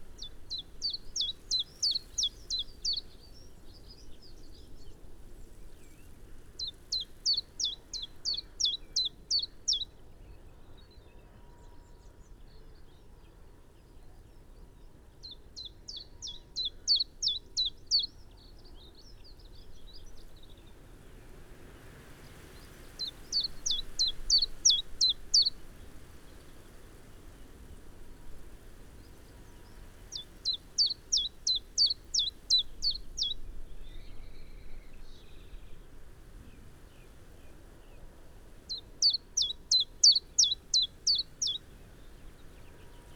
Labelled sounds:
Common Chiffchaff (Phylloscopus collybita)
- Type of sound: song